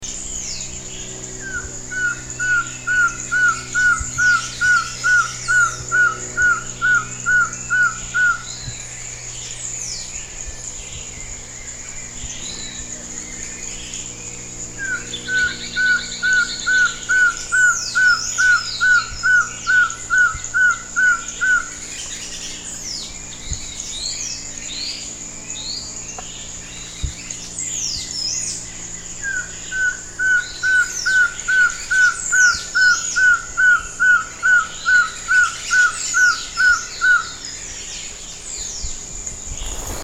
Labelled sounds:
Black-throated Trogon (Trogon rufus)
- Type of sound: song
- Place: Paraibuna, São Paulo, Brazil
- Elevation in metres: 800
- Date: 2014-12-30 07:30